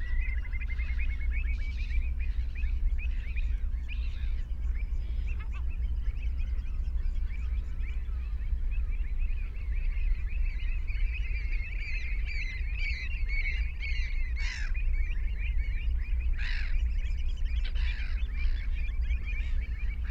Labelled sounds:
Black-headed Gull (Chroicocephalus ridibundus)